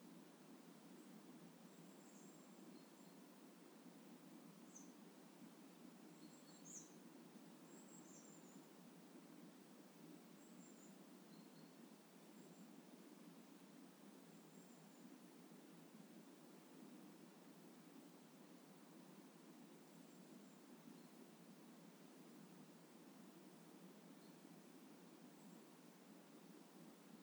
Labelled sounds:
Goldcrest (Regulus regulus)
- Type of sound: call
- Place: Bobingen / Schwettinger -in Bayern, Germany
- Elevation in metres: 516
- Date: 2020-11-01